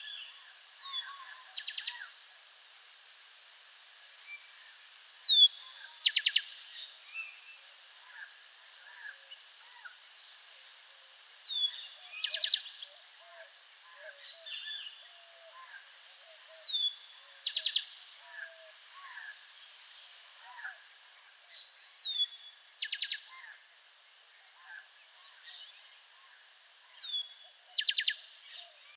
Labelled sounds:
Happy Wren (Pheugopedius felix)
- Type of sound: song